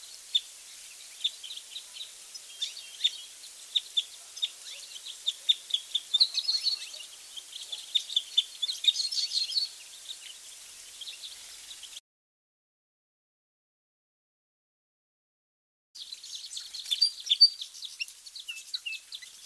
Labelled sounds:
Red Crossbill (Loxia curvirostra)